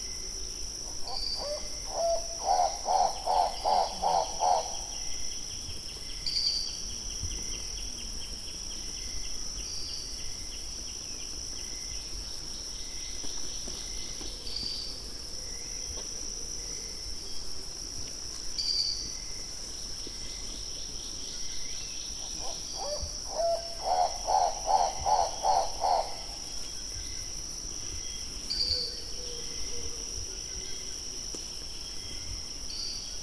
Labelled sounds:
Black-billed Turaco (Tauraco schuettii)
- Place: Kinkiizi (near Buhoma), Wilaya ya Kanungu, Mkoa wa Magharibi, Uganda
- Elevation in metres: 1600
- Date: 2005-11-02 14:30
- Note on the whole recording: No modification. The call was heard from high in the canopy of the rainforest, along the main trail